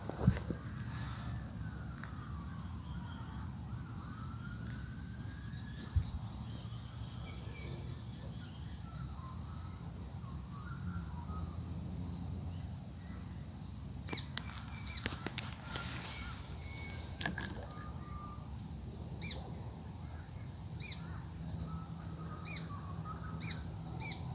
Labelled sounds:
White-throated Honeyeater (Melithreptus albogularis)
- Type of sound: song
- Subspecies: inopinatus
- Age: adult
- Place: Chermside Hills Reserve (near Chermside West), Brisbane City, Queensland, Australia
- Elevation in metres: 40
- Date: 2021-03-27 10:08